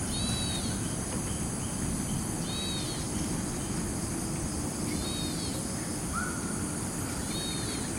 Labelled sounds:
Yellow-bellied Prinia (Prinia flaviventris)
- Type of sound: call
- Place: Forest Research Institute Malaysia FRIM, Malaysia
- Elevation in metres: 260
- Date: 2015-08-01 19:30